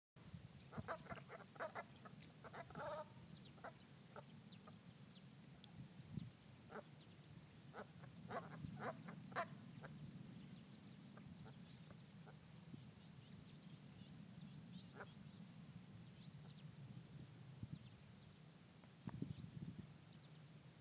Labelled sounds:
Brant Goose (Branta bernicla)
- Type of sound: call
- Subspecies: bernicla
- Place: South Holland District (near Holbeach Saint Matthews), Lincolnshire, England, United Kingdom
- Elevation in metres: 10
- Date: 2019-01-24 12:28
- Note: Unmodified recording of small flock calling as they swam on channel behind sea wall